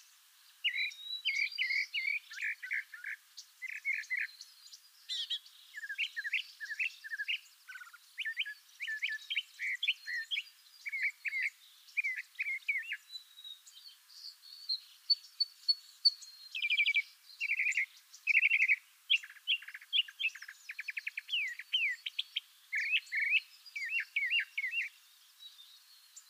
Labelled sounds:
Northern Mockingbird (Mimus polyglottos)
- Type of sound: song